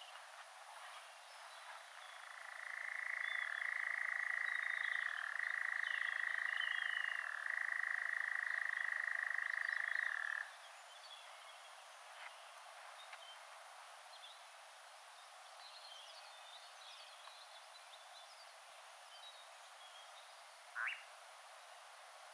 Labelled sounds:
European Nightjar (Caprimulgus europaeus)